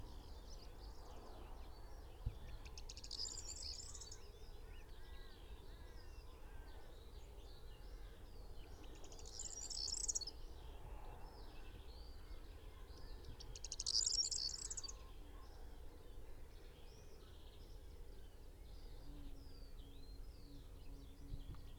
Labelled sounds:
Corn Bunting (Emberiza calandra)
- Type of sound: song
- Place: Ryedale District (near West Heslerton), North Yorkshire, England, United Kingdom
- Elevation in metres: 170
- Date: 2017-04-09 07:19